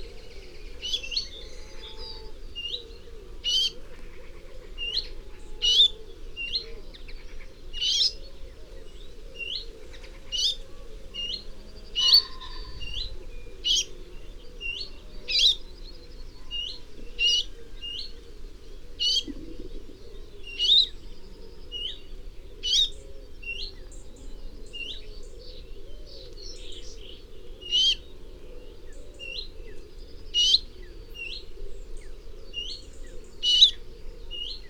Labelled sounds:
Willow Warbler (Phylloscopus trochilus)
- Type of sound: call